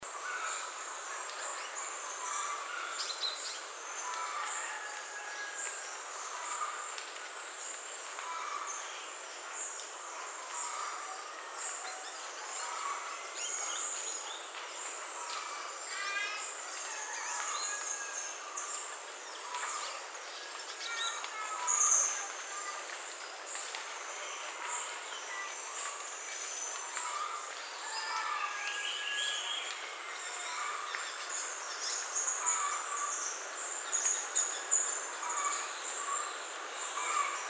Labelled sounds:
Seychelles Paradise Flycatcher (Terpsiphone corvina)
- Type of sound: call, song
- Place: S of harbor, La Digue Is., Seychelles
- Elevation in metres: 5
- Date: 2008-12-08 09:55
- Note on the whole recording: Five males and a female chasing